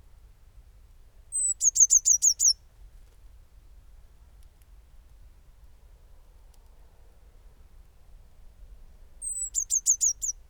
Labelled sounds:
Eurasian Blue Tit (Cyanistes caeruleus)
- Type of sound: call